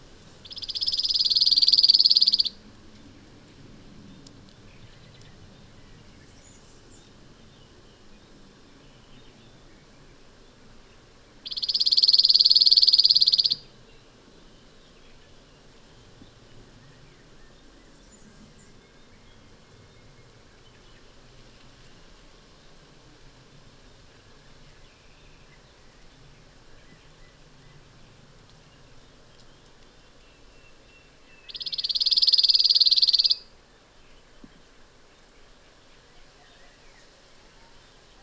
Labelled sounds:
Cirl Bunting (Emberiza cirlus)
- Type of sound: song
- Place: Aniane, Hérault, Occitanie, France
- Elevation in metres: 60
- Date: 2017-05-14 14:30
- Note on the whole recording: Tascam DR05 (48kHz-24bits) - Parabole Wildtronics. Normalized with Audacity. 34 - Aniane le 14 mai 2017